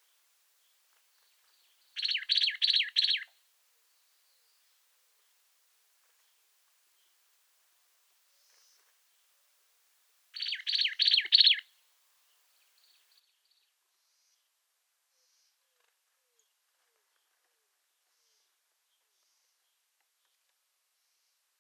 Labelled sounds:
Juniper Titmouse (Baeolophus ridgwayi)